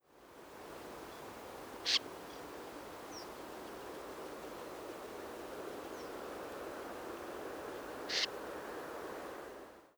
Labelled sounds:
Common Snipe (Gallinago gallinago)
- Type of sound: flight call
- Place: Aardlapalu, Kastre Rural Municipality, Tartu maakond, Estonia
- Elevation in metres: 30
- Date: 2022-08-08 06:30